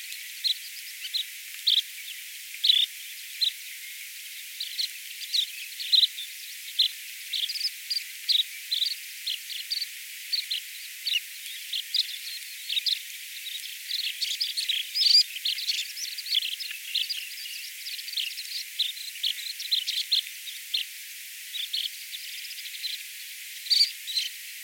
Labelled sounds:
Curlew Sandpiper (Calidris ferruginea)